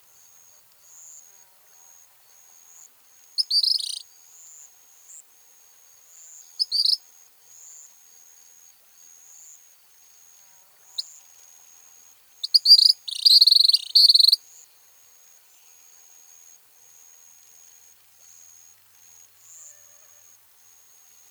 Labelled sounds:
Grey Kingbird (Tyrannus dominicensis)